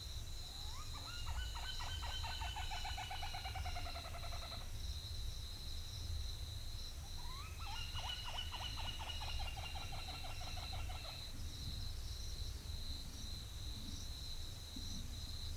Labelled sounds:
Three-banded Courser (Rhinoptilus cinctus)